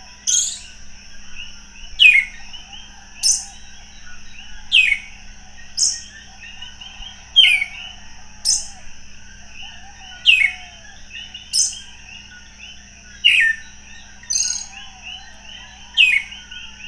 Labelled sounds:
Red-legged Thrush (Turdus plumbeus)
- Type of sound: song